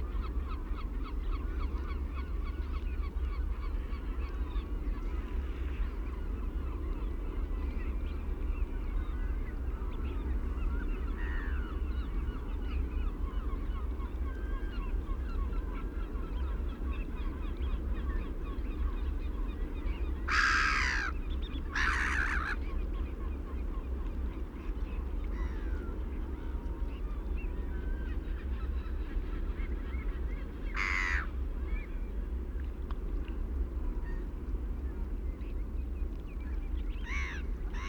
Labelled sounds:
Black-headed Gull (Chroicocephalus ridibundus)